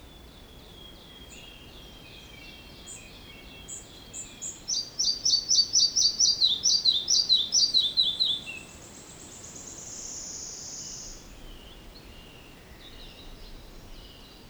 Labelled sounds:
Red-breasted Flycatcher (Ficedula parva)
- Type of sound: song
- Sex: male
- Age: adult
- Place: Värnamo Municipality, Jonkoping County, Sweden
- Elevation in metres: 170
- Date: 2023-05-28 07:00
- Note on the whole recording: Beech forest close to a brook